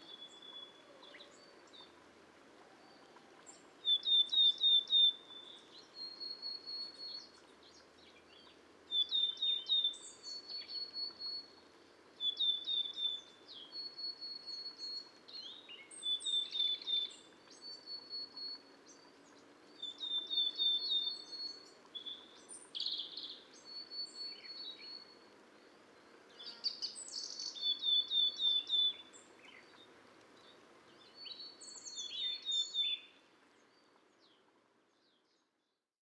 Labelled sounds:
Caspian Tit (Poecile hyrcanus)
- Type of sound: song